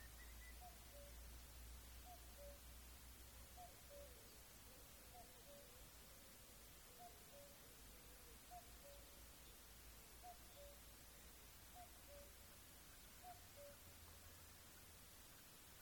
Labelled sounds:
Common Cuckoo (Cuculus canorus)